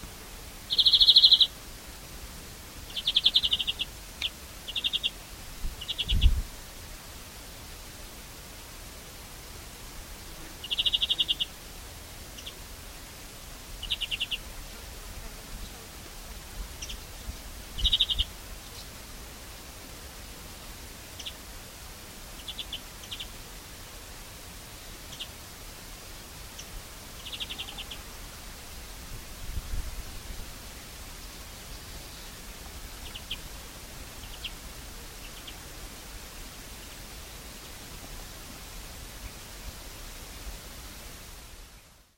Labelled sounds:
European Greenfinch (Chloris chloris)
- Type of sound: song